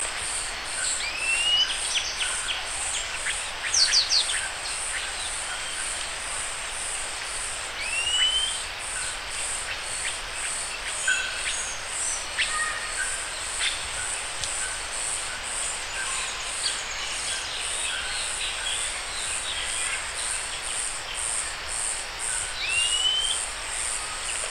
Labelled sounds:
Grey-capped Tyrannulet (Phyllomyias griseocapilla)
- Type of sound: call
- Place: Ubatuba - Pica Pau area, Sao Paulo, Brazil
- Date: 2004-07-25 10:15
- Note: ID certainty 90%. (Archiv. tape 324 side A track 34 seq. A)